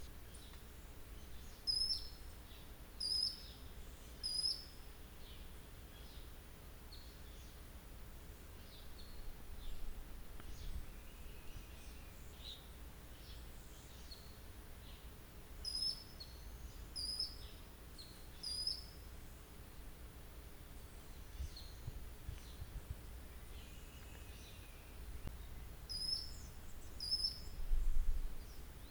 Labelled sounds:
Ochre-lored Flatbill (Tolmomyias flaviventris)
- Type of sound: song